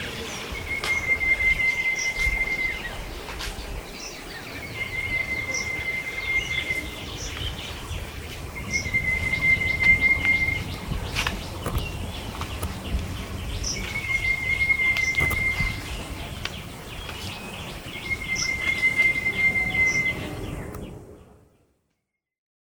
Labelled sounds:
Common Iora (Aegithina tiphia)